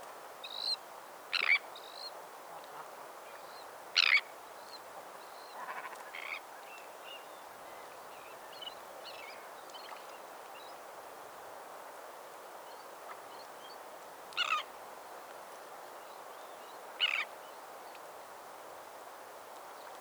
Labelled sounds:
Sandwich Tern (Thalasseus sandvicensis)
- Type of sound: flight call